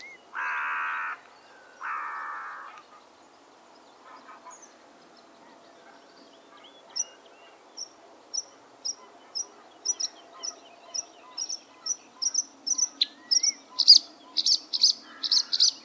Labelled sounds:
Bluethroat (Luscinia svecica)
- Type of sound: song